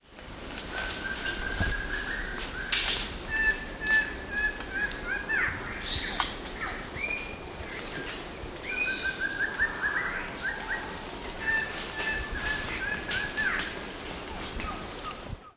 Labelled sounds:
Wing-barred Piprites (Piprites chloris)
- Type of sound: song
- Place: Rio Grande forest reserve, Bolívar, Venezuela
- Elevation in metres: 160
- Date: 2015-02-06 07:00